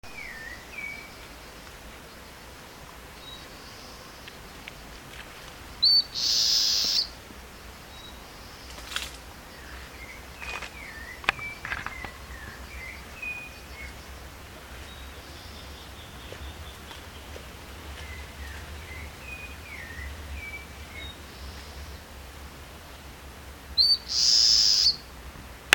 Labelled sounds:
Ochre-rumped Antbird (Drymophila ochropyga)
- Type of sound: song
- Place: nova lima, brasil, Brazil
- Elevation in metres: 795
- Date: 2010-10-02 12:23